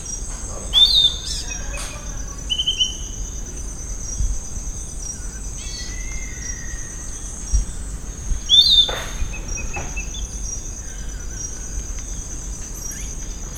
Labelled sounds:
Piratic Flycatcher (Legatus leucophaius)
- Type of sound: call